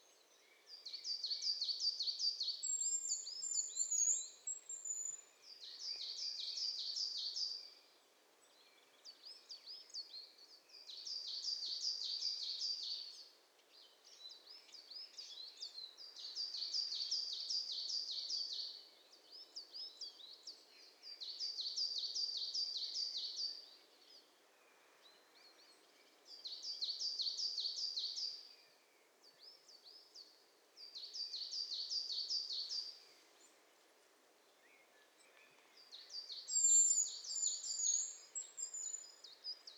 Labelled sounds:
Hazel Grouse (Tetrastes bonasia)
- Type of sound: song
- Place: Bellefontaine, Jura, Bourgogne-Franche-Comté, France
- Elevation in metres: 1100
- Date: 2021-04-23 07:00